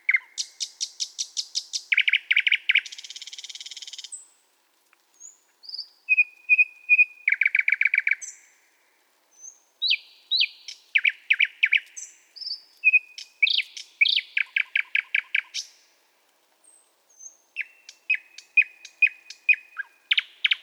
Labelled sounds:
Common Nightingale (Luscinia megarhynchos)
- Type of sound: song